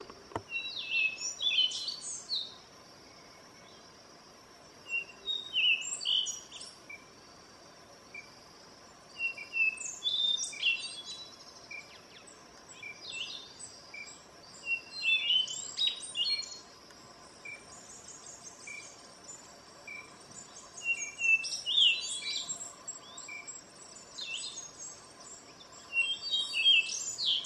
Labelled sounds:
Rufous-brown Solitaire (Cichlopsis leucogenys)
- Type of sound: song
- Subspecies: chubbi
- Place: Reserva Natural de las Aves El Pangán, Carretera a Barbacoas, Junin, Nariño., Colombia
- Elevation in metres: 1100
- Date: 2018-06-02 07:32